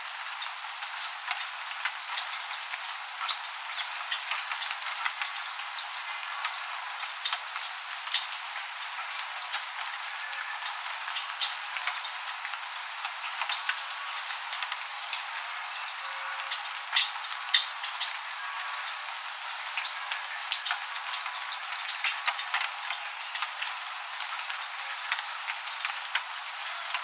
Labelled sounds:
Common Blackbird (Turdus merula)
- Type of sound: song